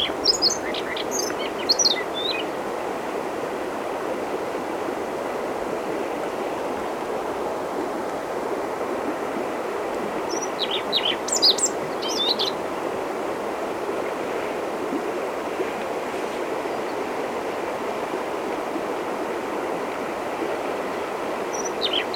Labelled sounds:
Siberian Rubythroat (Calliope calliope)
- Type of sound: song